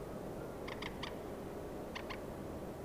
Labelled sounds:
Common Moorhen (Gallinula chloropus)
- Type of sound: nocturnal flight call
- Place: Lattes, Hérault, Occitanie, France
- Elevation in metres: 10
- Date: 2020-04-04 01:00